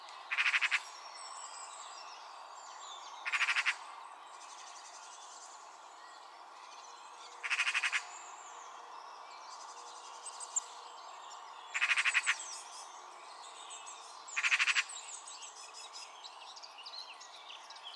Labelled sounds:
Eurasian Magpie (Pica pica)
- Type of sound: call
- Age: adult
- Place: Fontaine-le-Comte, Vienne, Nouvelle-Aquitaine, France
- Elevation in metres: 140
- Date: 2020-03-20 07:30